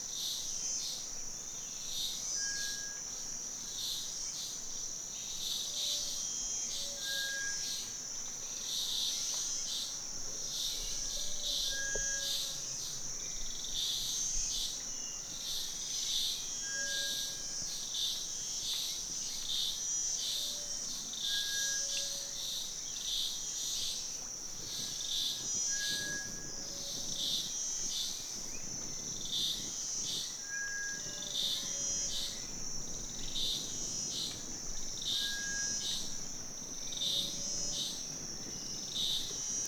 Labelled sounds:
Cinereous Tinamou (Crypturellus cinereus)
- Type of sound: song